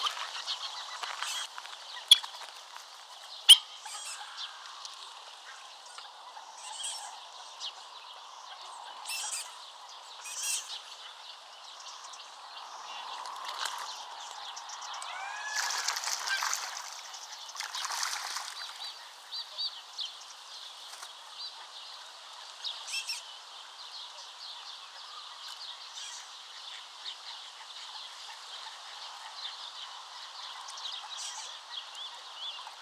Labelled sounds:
Marbled Duck (Marmaronetta angustirostris)
- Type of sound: call, song, displaying
- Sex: male
- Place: doñana visitable, sevilla, andalucía, Spain
- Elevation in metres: 0
- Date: 2018-05-27 06:30